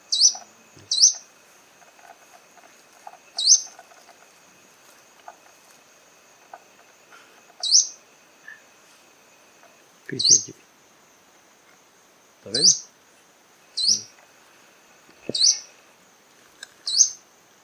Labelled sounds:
Plain Xenops (Xenops minutus)
- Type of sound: call
- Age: adult
- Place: Itapoá, Santa Catarina, Brazil
- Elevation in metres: 20
- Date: 2020-02-14 10:22